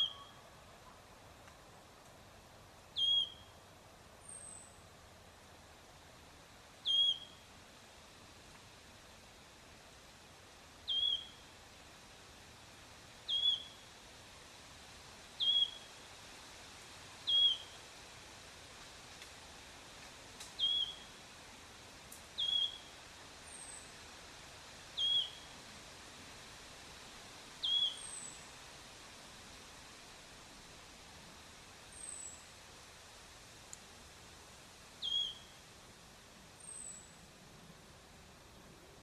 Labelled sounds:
Wood Warbler (Phylloscopus sibilatrix)
- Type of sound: call